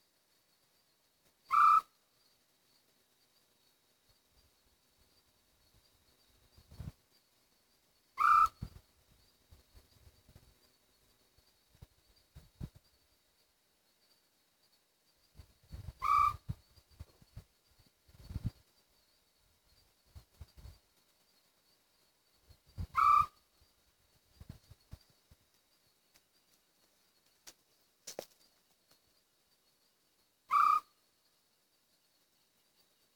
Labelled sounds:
Arabian Scops Owl (Otus pamelae)
- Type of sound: call